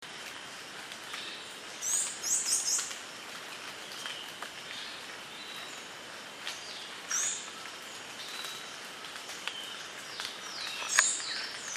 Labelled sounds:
Flame-crested Tanager (Loriotus cristatus)
- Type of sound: call
- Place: Porto Estrela, Mato Grosso, Brazil
- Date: 2017-01-13
- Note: In Brazil Lanio cristatus (Piacentini et al., 2015)